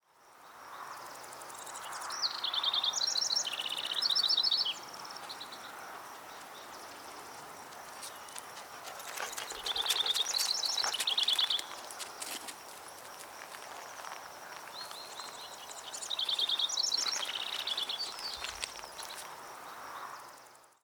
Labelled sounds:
House Wren (Troglodytes aedon)
- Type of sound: song
- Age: adult
- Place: South Mesa Trailhead, Boulder County, Colorado, United States
- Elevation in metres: 1700
- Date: 2018-07-06 10:15
- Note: Natural vocalization from a hedge row near a stream